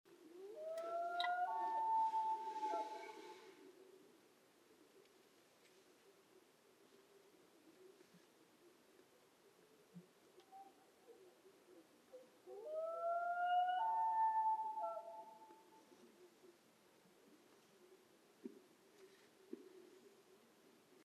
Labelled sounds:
Common Loon (Gavia immer)
- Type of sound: call
- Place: Tyhee Lake Provincial Park, near Telkwa, British Columbia, Canada
- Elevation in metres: 500
- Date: 2014-06-22 01:42